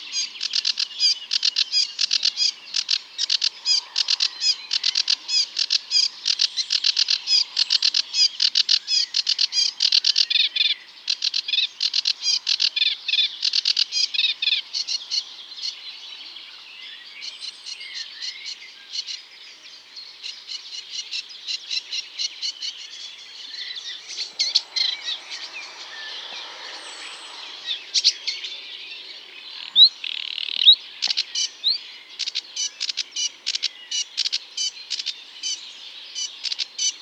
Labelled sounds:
Sedge Warbler (Acrocephalus schoenobaenus)
- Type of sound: song